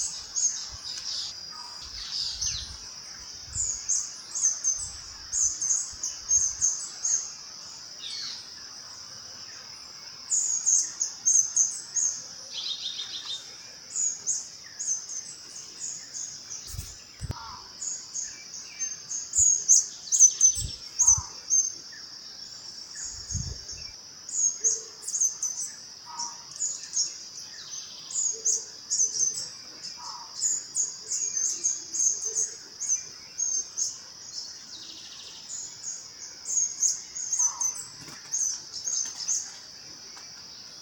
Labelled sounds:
Rufous-tailed Hummingbird (Amazilia tzacatl)
- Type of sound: song